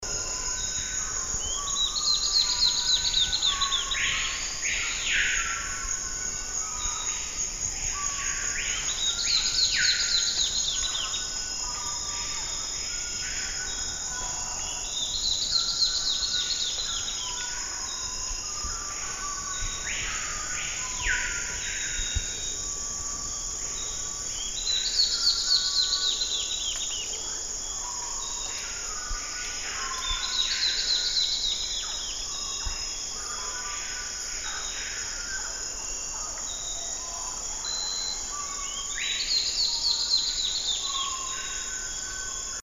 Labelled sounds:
Spot-backed Antbird (Hylophylax naevius)
- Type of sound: song
- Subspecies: theresae
- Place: Manicoré, Amazonas, Brazil
- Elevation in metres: 60
- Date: 2012-10-30 07:00